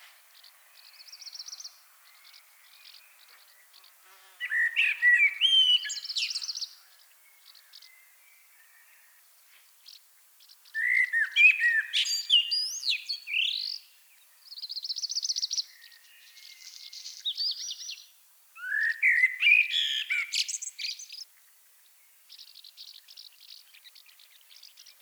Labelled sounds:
Common Blackbird (Turdus merula)
- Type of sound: song